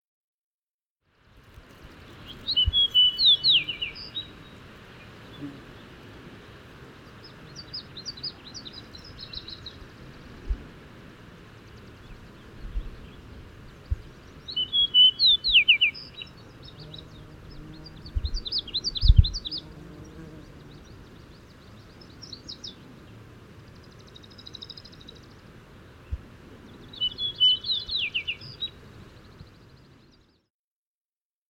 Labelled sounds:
Red Fox Sparrow (Passerella iliaca)
- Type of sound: song
- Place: Peace River B (near Goodlow), Peace River, British Columbia, Canada
- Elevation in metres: 750
- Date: 2018-06-16 14:30
- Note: Calling from tall aspens